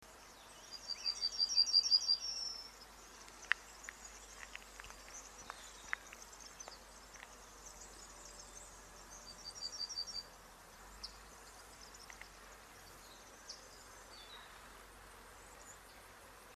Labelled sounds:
Yellowhammer (Emberiza citrinella)
- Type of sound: call, song
- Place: Sendim, Montalegre, Vila Real, Portugal
- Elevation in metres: 1100
- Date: 2018-07-08 14:40